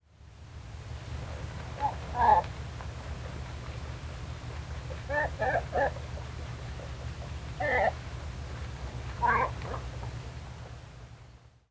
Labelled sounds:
Great Cormorant (Phalacrocorax carbo)
- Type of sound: call
- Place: Castelo Rodrigo (near Figueira de Castelo Rodrigo), Figueira de Castelo Rodrigo, Guarda District, Portugal
- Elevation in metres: 600
- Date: 2019-02-23 9:30